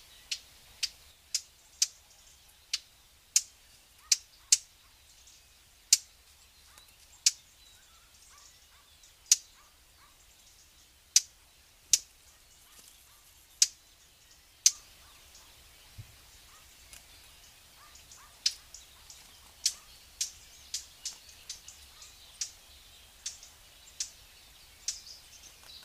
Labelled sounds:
Eurasian Blackcap (Sylvia atricapilla)
- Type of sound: call